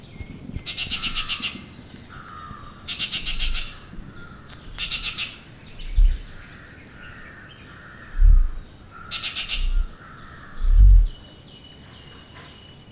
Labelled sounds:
Rufous Treepie (Dendrocitta vagabunda)
- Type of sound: call
- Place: IIT Madras, Chennai, Tamil Nadu, India
- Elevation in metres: 10
- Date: 2019-04-16 06:04